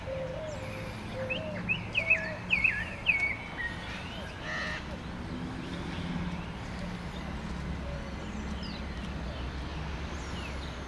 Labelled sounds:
Clay-colored Thrush (Turdus grayi)
- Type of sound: song
- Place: El Progreso, Yoro, Honduras
- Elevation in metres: 30
- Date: 2014-04-13 06:30